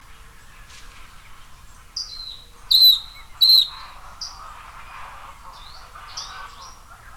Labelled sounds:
Rufous Casiornis (Casiornis rufus)
- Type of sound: ID certainty 100%. (Archiv. tape 378 side A track 10 seq. A)
- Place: Pantanal, Pixaim area, Mato Grosso, Brazil
- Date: 2005-07-30 07:00
- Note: ID certainty 100%. (Archiv. tape 378 side A track 10 seq. A)